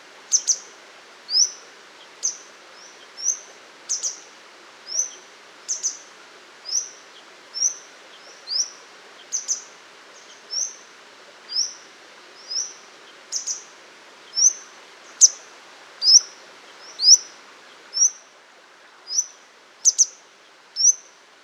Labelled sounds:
Grey Wagtail (Motacilla cinerea)
- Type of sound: alarm call